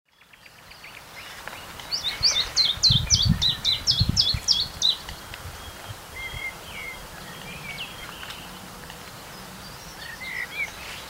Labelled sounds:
Common Chiffchaff (Phylloscopus collybita)
- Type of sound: aberrant, song, aberrant song
- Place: Börnchen-See, Rüsselsheim, Groß-Gerau, Darmstadt, Hessen, Germany
- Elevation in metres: 90
- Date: 2019-04-28 19:00